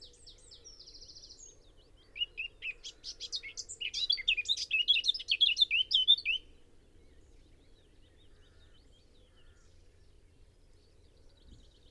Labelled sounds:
Eurasian Blackcap (Sylvia atricapilla)
- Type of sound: song